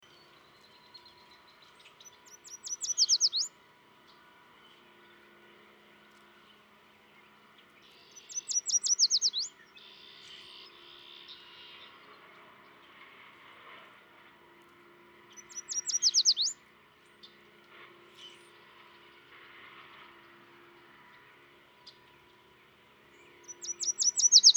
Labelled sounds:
American Yellow Warbler (Setophaga aestiva)
- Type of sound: song
- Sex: male
- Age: adult
- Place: Lancy Brook Wetlands Brookline / Mason, Hillsborough County, New Hampshire, United States
- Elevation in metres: 110
- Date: 2020-05-02 07:30